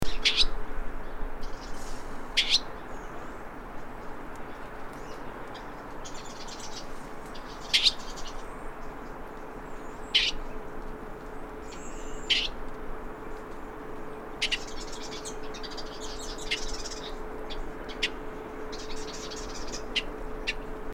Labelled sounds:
Bewick's Wren (Thryomanes bewickii)
- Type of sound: call
- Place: Swan Lake, Victoria, Vancouver Island, BC, Canada
- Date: 2012-10-28 08:26